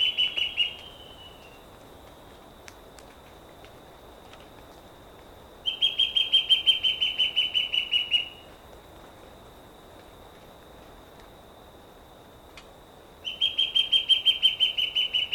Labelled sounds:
Western Fire-eye (Pyriglena maura)